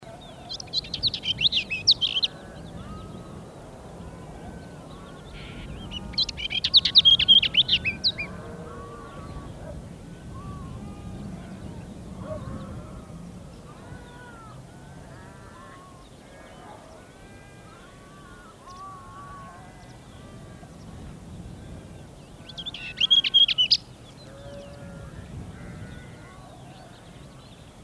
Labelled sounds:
Lesser Whitethroat (Curruca curruca)
- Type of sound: song
- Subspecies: halimodendri
- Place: Komsomolskoe/Kazakhstan, Kazakhstan
- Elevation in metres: 226
- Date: 2011-04-10 07:31